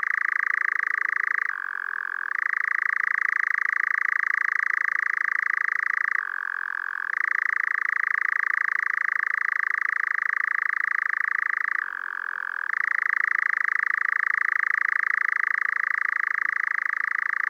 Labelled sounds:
European Nightjar (Caprimulgus europaeus)
- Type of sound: Song